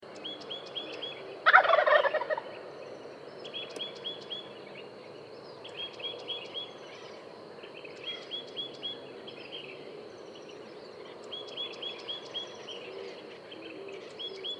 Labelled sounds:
Wild Turkey (Meleagris gallopavo)
- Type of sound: call
- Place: Deer Creek Hills Preserve, Sacramento County, California, United States
- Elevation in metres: 110
- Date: 2017-05-04 05:38